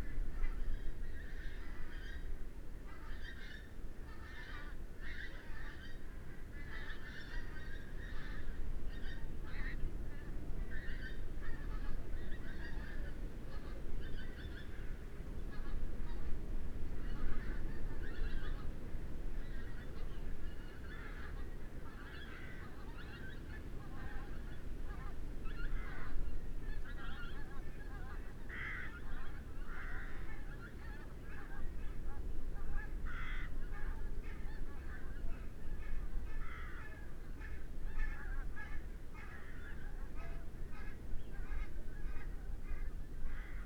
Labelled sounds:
Pink-footed Goose (Anser brachyrhynchus)